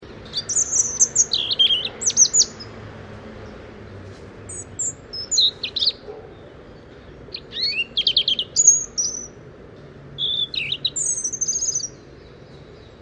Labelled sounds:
European Robin (Erithacus rubecula)
- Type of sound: song
- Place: Genoa (near Genova), Città Metropolitana di Genova, Liguria, Italy
- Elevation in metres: 110
- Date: 2022-10-14 15:00